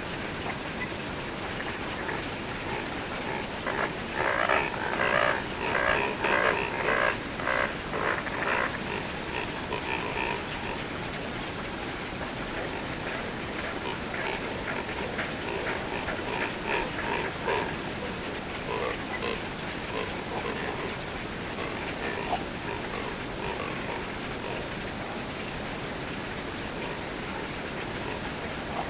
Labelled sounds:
Neotropic Cormorant (Nannopterum brasilianum)
- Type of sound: call